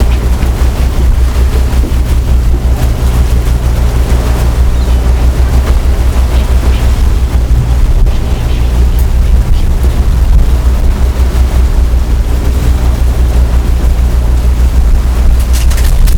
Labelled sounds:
Brown Booby (Sula leucogaster)
- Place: 北三外海, Taiwan
- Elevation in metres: -150
- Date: 2024-03-03 10:33